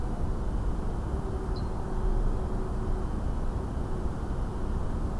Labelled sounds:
Ortolan Bunting (Emberiza hortulana)
- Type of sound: flight call, nocturnal flight call
- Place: Kortrijk, West-Vlaanderen, Vlaanderen, Belgium
- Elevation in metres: 20
- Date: 2019-09-03 04:22